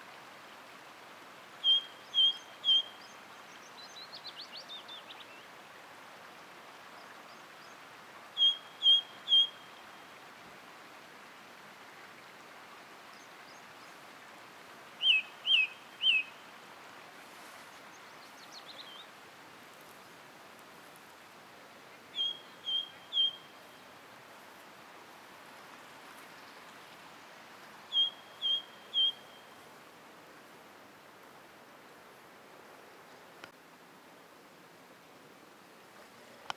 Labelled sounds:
Ring Ouzel (Turdus torquatus)
- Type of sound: song